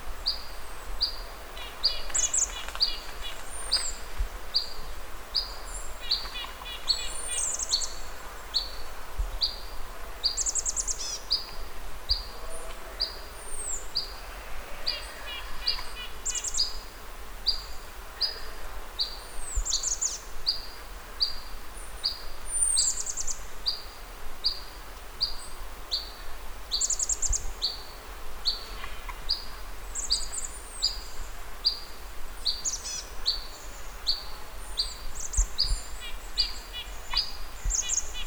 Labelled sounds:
Hammond's Flycatcher (Empidonax hammondii)
- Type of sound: call